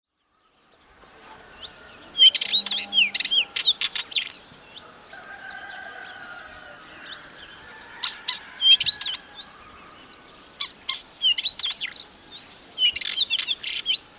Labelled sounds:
Northern Wheatear (Oenanthe oenanthe)
- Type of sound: song
- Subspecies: oenanthe
- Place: Korgalzhyn, Akmola, Kazakhstan
- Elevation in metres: 320
- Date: 2013-05-01 06:24